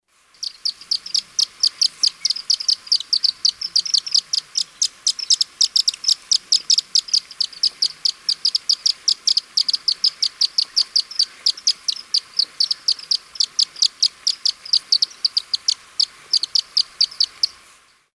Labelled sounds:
Andean Tit-Spinetail (Leptasthenura andicola)
- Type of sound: call
- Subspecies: andicola
- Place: Cotopaxi: Hacienda Yanahurco, Ecuador
- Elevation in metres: 3600